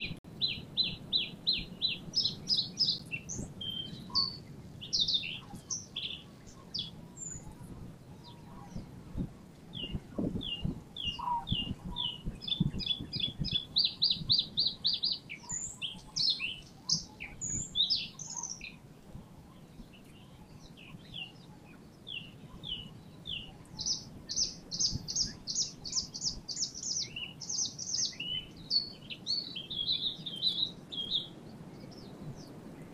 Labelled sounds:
Bluethroat (Luscinia svecica)
- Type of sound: song
- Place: Oder-Spree (near Storkow (Mark)), Brandenburg, Germany
- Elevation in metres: 30
- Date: 2015-04-03 06:17